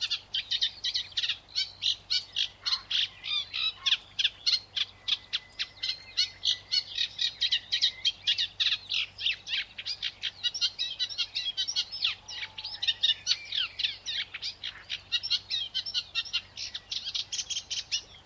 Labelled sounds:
Eurasian Reed Warbler (Acrocephalus scirpaceus)
- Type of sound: song